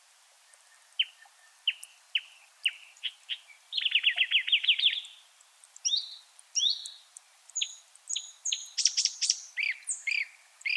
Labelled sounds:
Marsh Warbler (Acrocephalus palustris)
- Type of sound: song